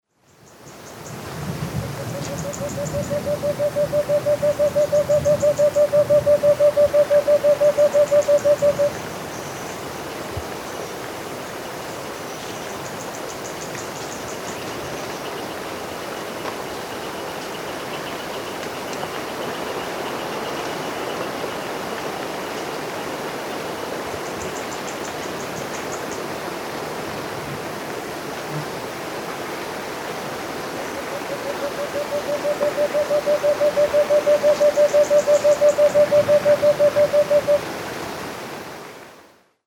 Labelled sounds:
Cinnamon Screech Owl (Megascops petersoni)
- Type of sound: song
- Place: Zamora-Chinchipe: Mirador, Cordillera del Condor, Ecuador
- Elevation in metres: 1450